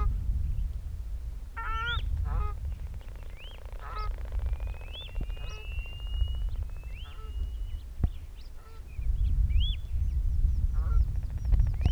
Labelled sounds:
South African Shelduck (Tadorna cana)
- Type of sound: flight call